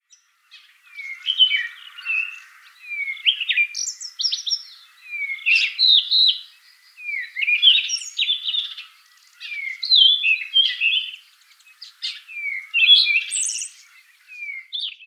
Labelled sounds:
Cape Robin-Chat (Cossypha caffra)
- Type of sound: call
- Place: JB Marks Local Municipality, Southern DC, North West, South Africa
- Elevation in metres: 1400
- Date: 2019-09-17 05:30
- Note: Bird calling in semi-dark from Willow tree